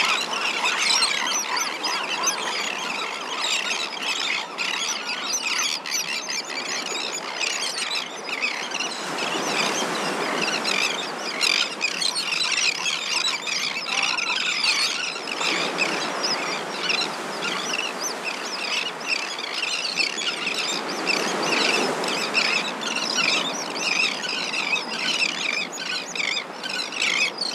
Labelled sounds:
Elegant Tern (Thalasseus elegans)
- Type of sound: call